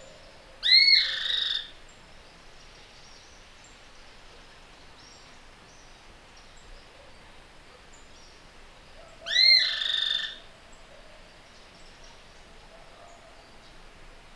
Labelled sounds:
Cliff Flycatcher (Hirundinea ferruginea)
- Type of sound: song